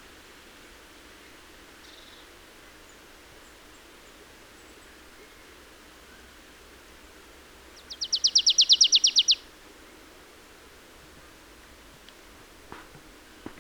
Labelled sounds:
Marsh Tit (Poecile palustris)
- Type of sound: song